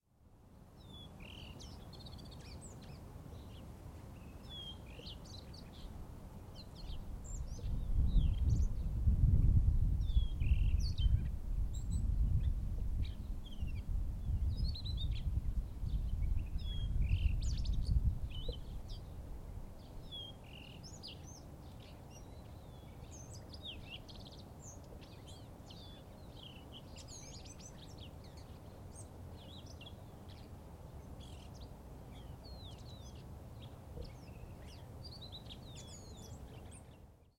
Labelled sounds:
Rufous-tailed Scrub Robin (Cercotrichas galactotes)
- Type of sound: song
- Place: Lulu Island, Abu Dhabi, United Arab Emirates
- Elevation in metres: 0
- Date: 2017-03-03 10:00